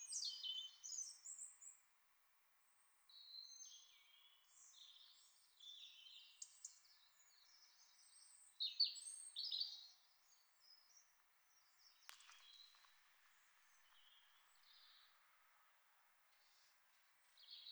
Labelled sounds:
European Robin (Erithacus rubecula)
- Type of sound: song